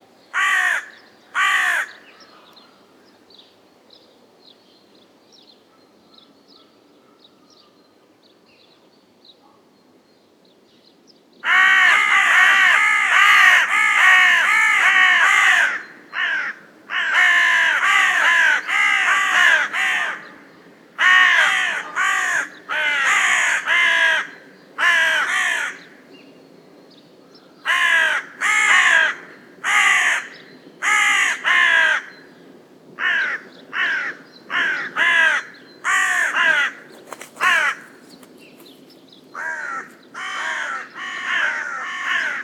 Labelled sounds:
Carrion Crow (Corvus corone)
- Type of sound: call
- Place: Augsburg, Bavarian Swabia, Bavaria, Germany
- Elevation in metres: 490
- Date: 2013-02-10 08:00
- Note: At the edge of the wood in a park-area. -- I looked for these birds one day later with my field glasses....they all were "Corvus corone"